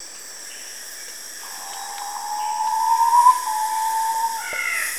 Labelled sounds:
Papuan Pitta (Erythropitta macklotii)
- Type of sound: song
- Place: Nymbokrang, Indonesia
- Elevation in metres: 206
- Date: 2019-08-19 06:52